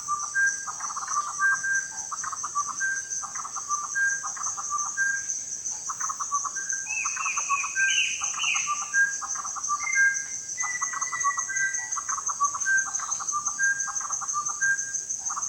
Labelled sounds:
Song Wren (Cyphorhinus phaeocephalus)